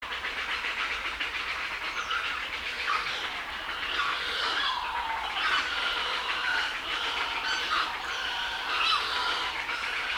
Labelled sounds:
Grey Heron (Ardea cinerea)
- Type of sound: begging call, call
- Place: Kilemarskiy Rayon, Mari El Republic, Russian Federation
- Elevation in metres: 60
- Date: 2020-06-18 05:00